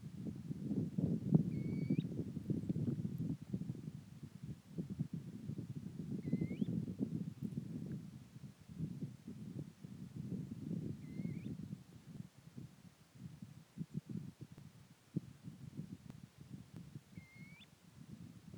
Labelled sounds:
Baird's Sandpiper (Calidris bairdii)
- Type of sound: call
- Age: juvenile
- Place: Barnes Lake, Becher's Prairie (near Riske Creek), Cariboo, British Columbia, Canada
- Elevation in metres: 950
- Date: 2016-08-28 11:36
- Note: Three juvenile Baird's Sandpipers feeding along shoreline of shallow lake. Only one of the 3 appeared to be making the calls. Birds were wary of my presence